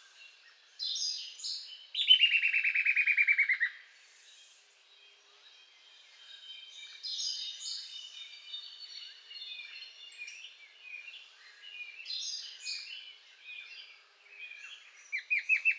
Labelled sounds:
Ivory-billed Woodcreeper (Xiphorhynchus flavigaster)
- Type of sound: song